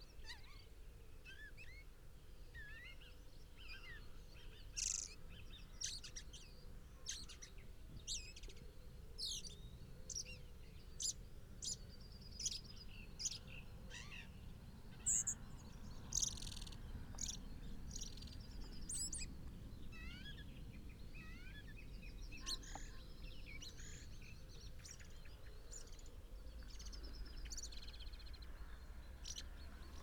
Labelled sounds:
Common Blackbird (Turdus merula)